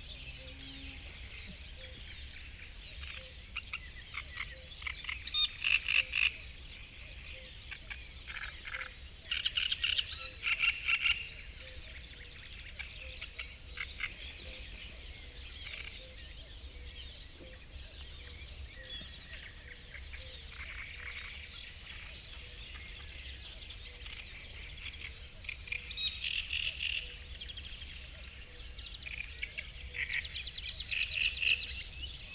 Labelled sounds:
Marsh Frog (Pelophylax ridibundus)
- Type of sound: advertisement call